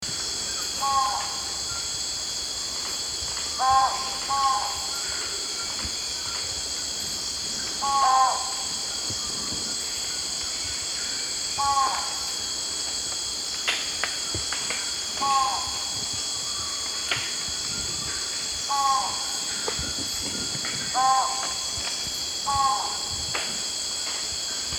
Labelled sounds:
Broad-billed Motmot (Electron platyrhynchum)
- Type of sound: song
- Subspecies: orienticola
- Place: Rio Javarí, AM. Reserva Natural Palmarí, Brazil
- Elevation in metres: 80
- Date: 2020-09-23 10:00